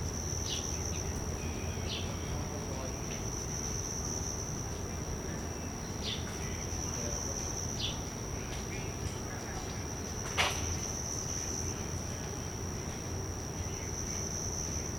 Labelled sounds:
House Sparrow (Passer domesticus)